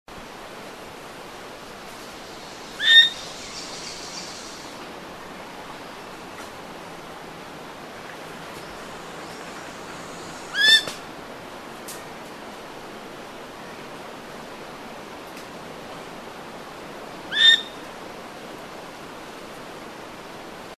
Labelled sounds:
Princess Stephanie's Astrapia (Astrapia stephaniae)
- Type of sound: call, call (begging?)
- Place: near Kumul Lodge, Enga province, Papua New Guinea
- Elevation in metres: 2500